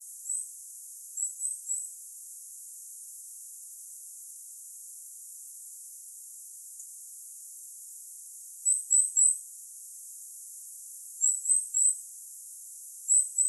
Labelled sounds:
Goldcrest (Regulus regulus)
- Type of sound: call
- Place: Siebentischwald, Augsburg, Bavarian Swabia, Bavaria, Germany
- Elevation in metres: 500
- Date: 2014-09-23